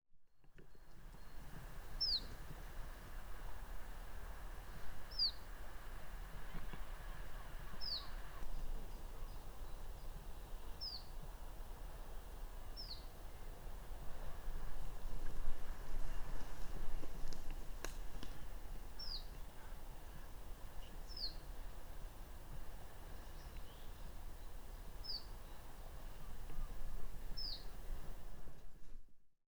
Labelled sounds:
Iberian Chiffchaff (Phylloscopus ibericus)
- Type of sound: call
- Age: adult
- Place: Greifswalder Oie, Mecklenburg-Vorpommern, Germany
- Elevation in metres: 10
- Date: 2020-05-12 11:00
- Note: at 8,5 sec cut to a new row of calls